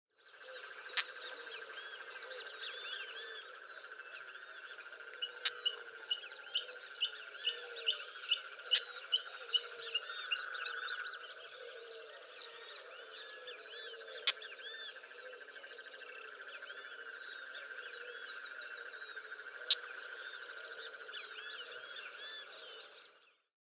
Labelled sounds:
Wren-like Rushbird (Phleocryptes melanops)
- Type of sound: call
- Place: Miramar east side, Córdoba, Argentina
- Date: 2013-10-27 06:00